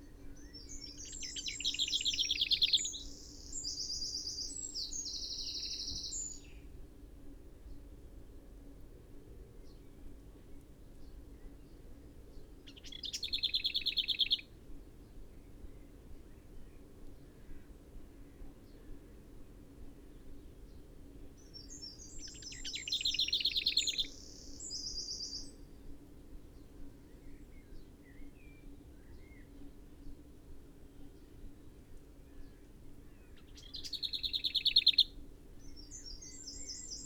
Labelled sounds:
Lesser Whitethroat (Curruca curruca)
- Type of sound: song